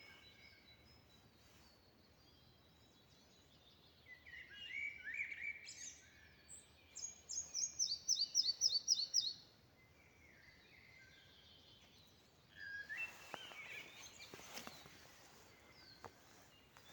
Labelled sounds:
Red-breasted Flycatcher (Ficedula parva)
- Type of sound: song